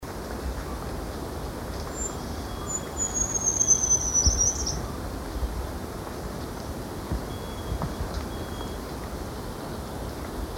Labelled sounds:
Bluish Flowerpiercer (Diglossa caerulescens)
- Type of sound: song
- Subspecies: media
- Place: Napo: pass of Cord. de los Guacamayos, Ecuador
- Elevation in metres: 2250
- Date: 1994-06-29